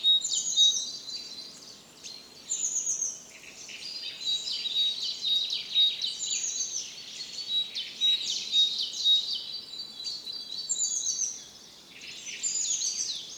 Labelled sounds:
Great Tit (Parus major)
- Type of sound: song